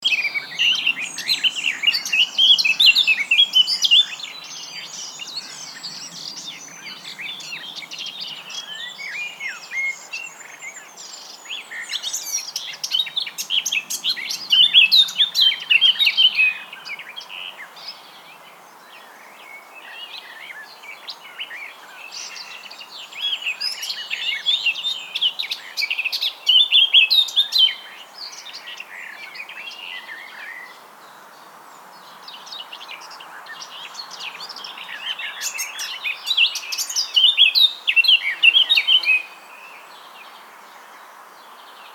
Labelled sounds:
Eurasian Blackcap (Sylvia atricapilla)
- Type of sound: song
- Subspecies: atricapilla
- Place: RSPB Pulborough Brooks (near Wiggonholt), West Sussex, England, United Kingdom
- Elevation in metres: 10
- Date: 2016-06-14 08:22